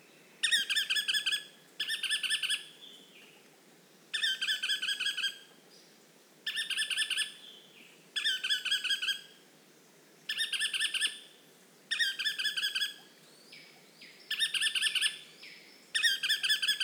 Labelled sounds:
White-eyed Foliage-gleaner (Automolus leucophthalmus)
- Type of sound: song